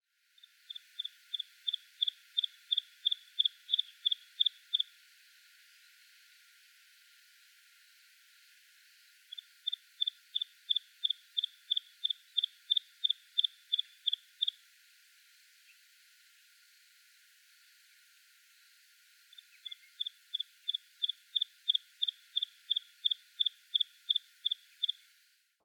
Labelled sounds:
Neddicky (Cisticola fulvicapilla)
- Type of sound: call
- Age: adult
- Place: City of Matlosana (near Potchefstroom), Southern DC, North West, South Africa
- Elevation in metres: 1400
- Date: 2021-12-29 03:30
- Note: Calling softly from telephone wire. Severe wind noise reduced